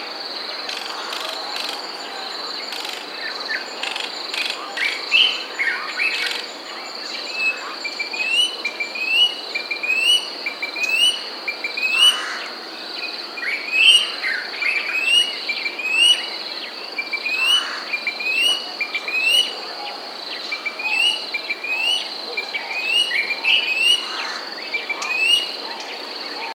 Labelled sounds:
White-browed Robin-Chat (Cossypha heuglini)
- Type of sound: song